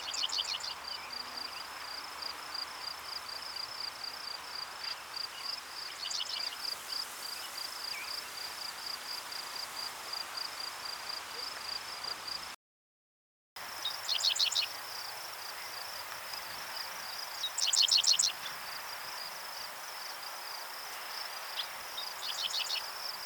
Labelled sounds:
Dickcissel (Spiza americana)
- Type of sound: song